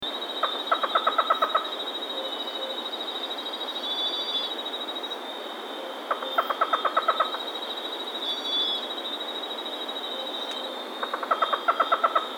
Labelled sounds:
Flores Scops Owl (Otus alfredi)
- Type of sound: song
- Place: South of Ruteng, Flores, Indonesia
- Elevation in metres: 1800
- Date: 2012-08-13 19:20